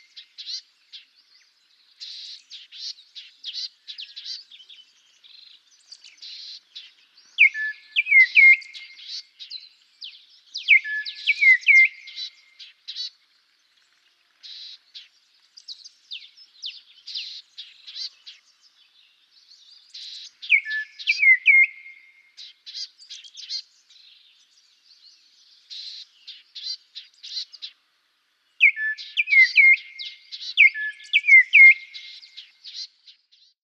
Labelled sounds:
African Emerald Cuckoo (Chrysococcyx cupreus)
- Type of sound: song